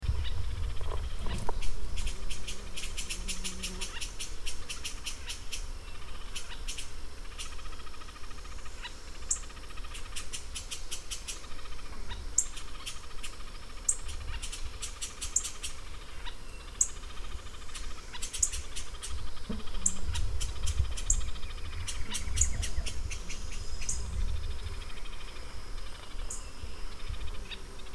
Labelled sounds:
Red-crowned Ant Tanager (Habia rubica)
- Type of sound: song
- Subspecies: rubica
- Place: Forestal Belga (Cruce Caballero), San Pedro, Misiones, Argentina
- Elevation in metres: 420
- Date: 2019-10-17 10:00
- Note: BLL530-17 "AVES ARGENTINAS/AOP Inventario Fauna"